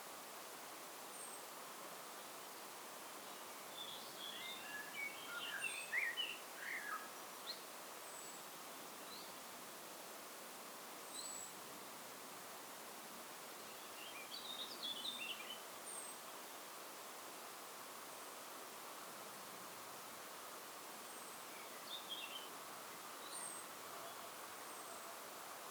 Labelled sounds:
European Robin (Erithacus rubecula)
- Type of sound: call